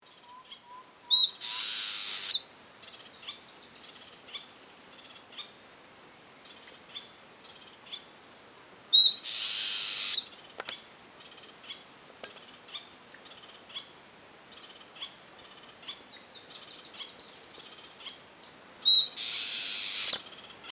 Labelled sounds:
Ochre-rumped Antbird (Drymophila ochropyga)
- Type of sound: song
- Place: Blumenau, Santa Catarina, Brazil
- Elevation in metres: 500
- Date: 2012-09-01 10:00